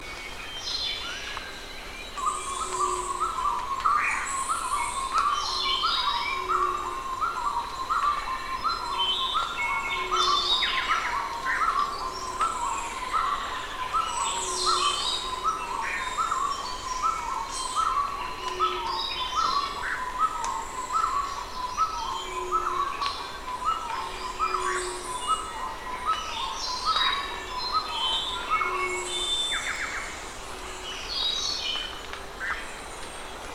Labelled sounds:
Spotted Wood Quail (Odontophorus guttatus)
- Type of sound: song
- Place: Valle Nacional road, Oaxaca, Mexico
- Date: 2003-04-16 07:30
- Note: ID certainty 100%. (Archiv. tape 168 side A track 1 seq. A)